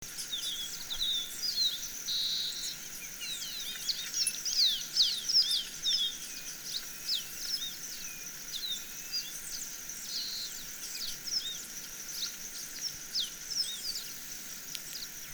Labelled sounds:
Copper Seedeater (Sporophila bouvreuil)
- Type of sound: song
- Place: Montanha, Espírito Santo, Brazil
- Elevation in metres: 190
- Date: 2018-03-09 16:30